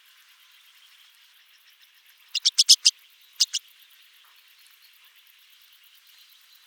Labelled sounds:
Rosy Starling (Pastor roseus)
- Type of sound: alarm call, call
- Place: Mahmudia, Județul Tulcea, Romania
- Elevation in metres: 50
- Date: 2014-06-23 18:00